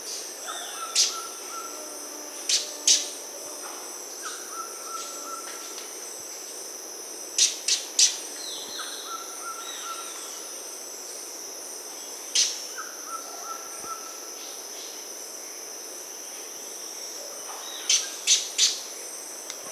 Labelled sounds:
Wedge-billed Woodcreeper (Glyphorynchus spirurus)
- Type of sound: call
- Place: Reserva Natural La Isla Escondida, Orito, Putumayo, Colombia
- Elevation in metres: 850
- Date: 2018-12-29 15:00